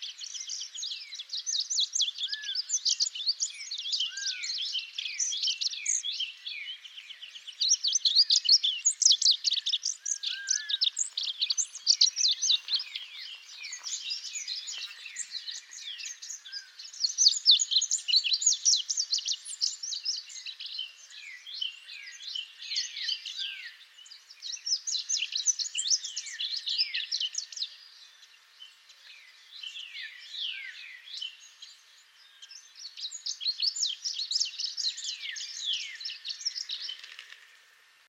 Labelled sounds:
Lazuli Bunting (Passerina amoena)
- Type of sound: song